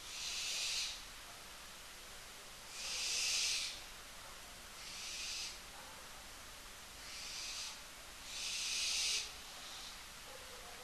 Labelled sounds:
Western Barn Owl (Tyto alba)
- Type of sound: begging call